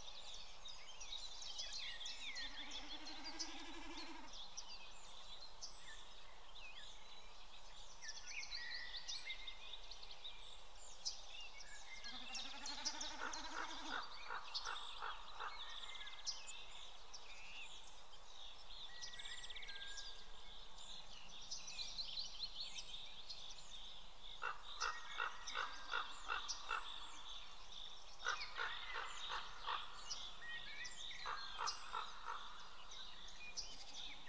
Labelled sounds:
Northern Raven (Corvus corax)